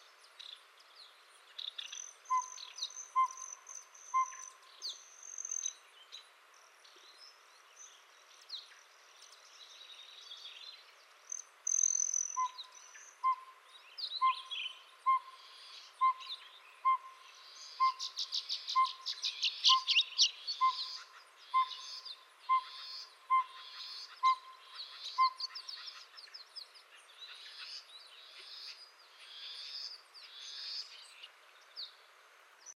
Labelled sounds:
Northern Pygmy Owl (Glaucidium californicum)
- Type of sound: song